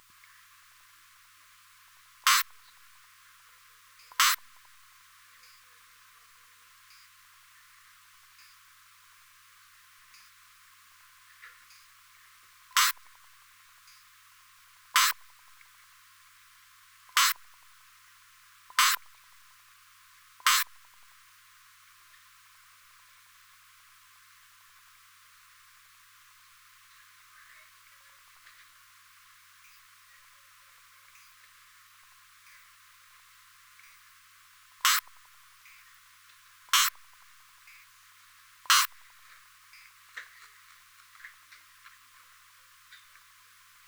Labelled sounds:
More-modest Plump Bush-cricket (Isophya modestior)
- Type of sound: calling song
- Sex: male
- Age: adult
- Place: Niederösterreich, Eichkogl near Mödling, Austria
- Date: 1999-07-05 23:00
- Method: studio recording
- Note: Filename: ismo9911.wav; tape no.: S1/1999B; oder CH4848?; z.T. Duett mit anderem Tier